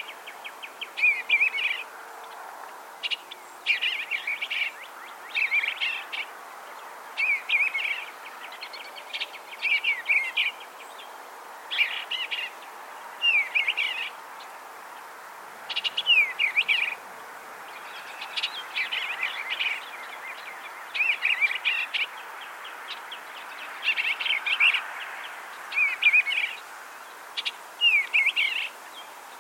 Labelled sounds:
Eastern Bluebird (Sialia sialis)
- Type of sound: song